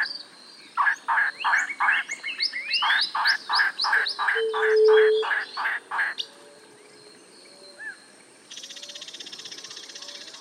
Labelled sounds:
White-tipped Dove (Leptotila verreauxi)
- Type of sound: song